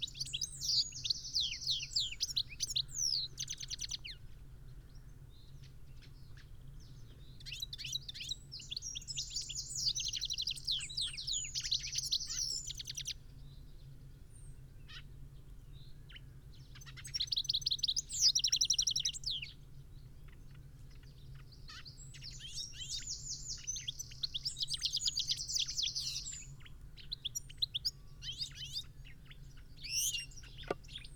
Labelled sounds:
European Goldfinch (Carduelis carduelis)